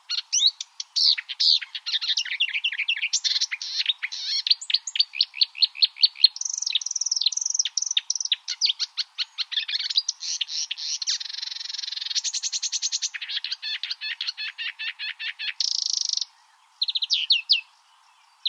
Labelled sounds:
Marsh Warbler (Acrocephalus palustris)
- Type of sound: song